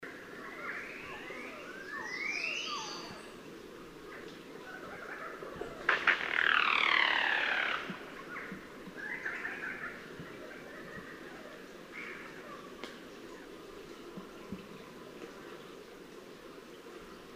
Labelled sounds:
Highland Guan (Penelopina nigra)
- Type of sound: call, flight display
- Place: Campamento El Triunfo, Chiapas, Mexico
- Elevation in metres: 1900
- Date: 2015-03-23 11:17
- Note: one whistle followed by a good wing noise of flight display